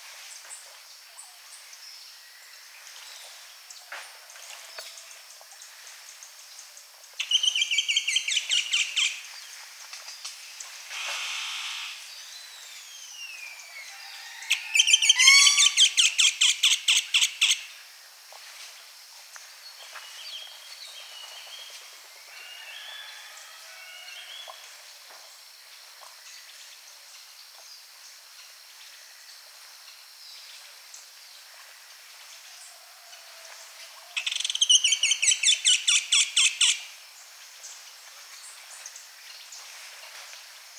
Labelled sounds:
Amazon Kingfisher (Chloroceryle amazona)
- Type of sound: song